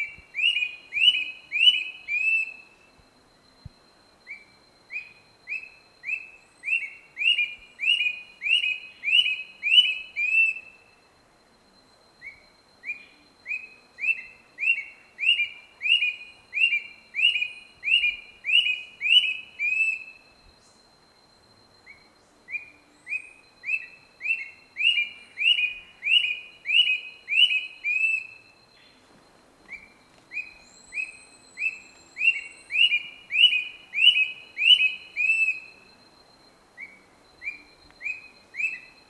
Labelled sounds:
Bright-rumped Attila (Attila spadiceus)
- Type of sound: song